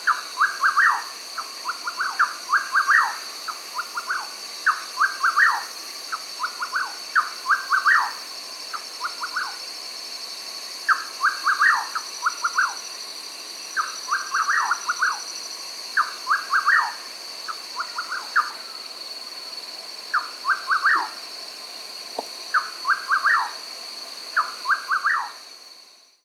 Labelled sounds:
Rufous Nightjar (Antrostomus rufus)
- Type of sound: song